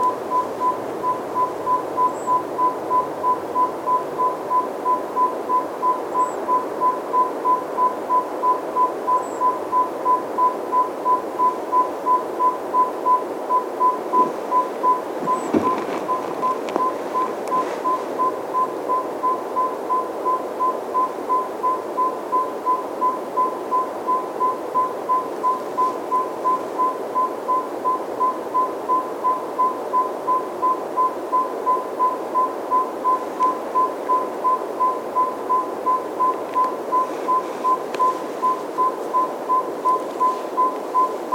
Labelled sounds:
Northern Saw-whet Owl (Aegolius acadicus)